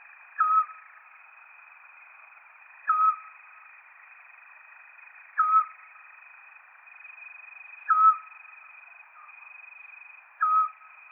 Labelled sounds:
Eurasian Scops Owl (Otus scops)
- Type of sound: song